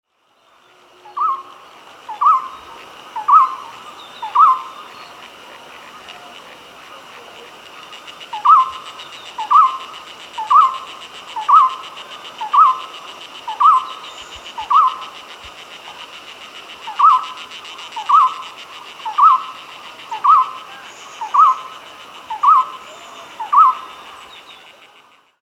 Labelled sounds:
Golden-throated Barbet (Psilopogon franklinii)
- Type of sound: song
- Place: Mongar, Bhutan
- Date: 1997-04-21